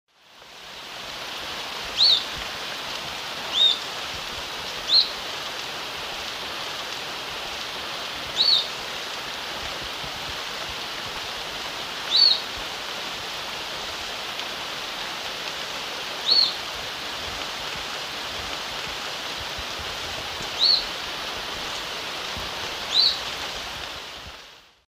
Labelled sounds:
Drab Water Tyrant (Ochthornis littoralis)
- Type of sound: call
- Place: Sucumbíos: 'La Selva Jungle Lodge', n bank Río Napo, Ecuador
- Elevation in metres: 220
- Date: 1995-01-25